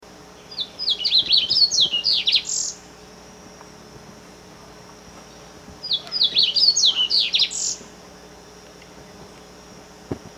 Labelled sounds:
Yellow-bellied Seedeater (Sporophila nigricollis)
- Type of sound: song
- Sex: male
- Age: adult
- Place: Paragominas, State of Pará, Brazil
- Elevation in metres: 60
- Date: 2021-04-06 06:30